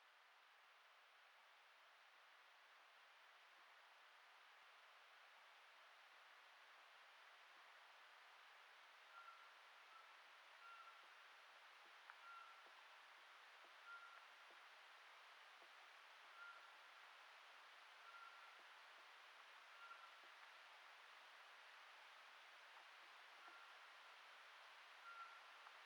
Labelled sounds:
Eurasian Pygmy Owl (Glaucidium passerinum)
- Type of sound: song
- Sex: male
- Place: Kassel (near Gutsbezirk Reinhardswald), Kassel, Hessen, Germany
- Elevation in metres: 400
- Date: 2021-02-16 18:00